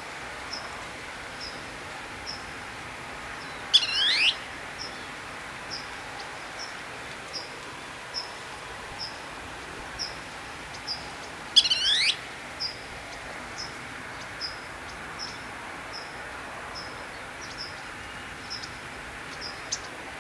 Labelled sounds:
Thick-billed Kingbird (Tyrannus crassirostris)
- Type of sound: call